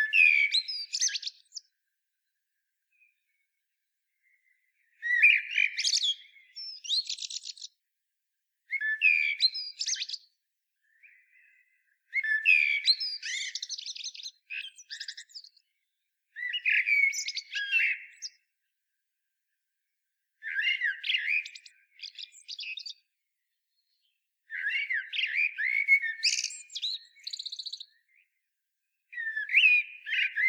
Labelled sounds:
Common Blackbird (Turdus merula)
- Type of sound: song